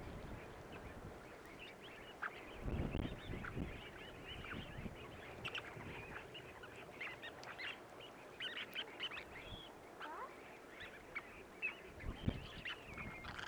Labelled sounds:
Dunlin (Calidris alpina)